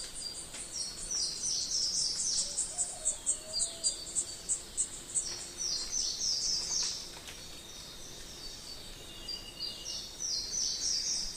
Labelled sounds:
Slate-throated Whitestart (Myioborus miniatus)
- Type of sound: song